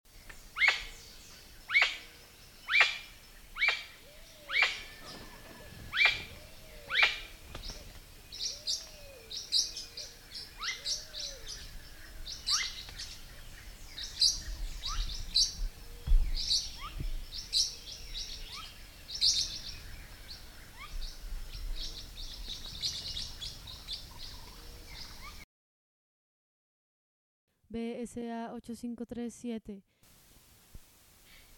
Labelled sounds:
Colombian Chachalaca (Ortalis columbiana)
- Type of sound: call
- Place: Vereda Los Bohíos, Hacienda Tintiná, Cuenca río Tapias, Guadual y borde de cañada, Colombia
- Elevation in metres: 830
- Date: 2002-03-05